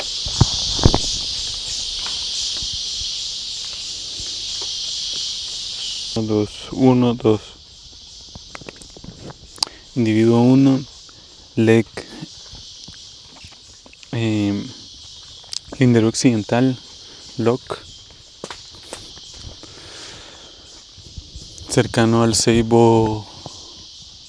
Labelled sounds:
Long-billed Hermit (Phaethornis longirostris)
- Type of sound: song